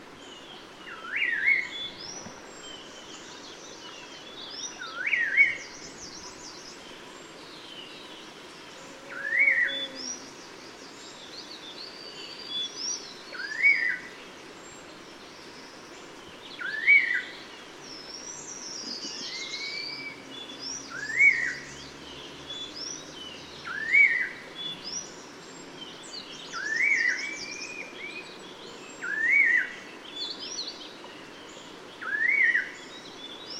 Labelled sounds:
Assam Laughingthrush (Trochalopteron chrysopterum)
- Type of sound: song
- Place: Pianma road, Nujiang, Yunnan, China
- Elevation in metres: 2900
- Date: 2014-04-30 09:30
- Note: Changes song type after two song strophes